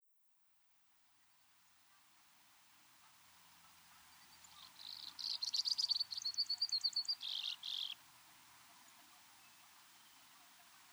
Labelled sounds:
Brewer's Sparrow (Spizella breweri)
- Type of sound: song
- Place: Intersection Rock (Hidden Valley) (near Twentynine Palms), Riverside County, California, United States
- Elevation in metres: 1300
- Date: 2019-04-11 17:00
- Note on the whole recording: Recorded in a noisy camping area. Overcast, late afternoon. The bird was singing from low in a bush, somewhat concealed most of the time. Recording edited with with notch filter and high pass filter in Audacity